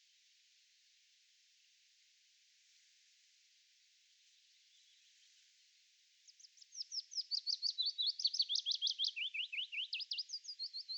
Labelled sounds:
Willow Warbler (Phylloscopus trochilus)
- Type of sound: song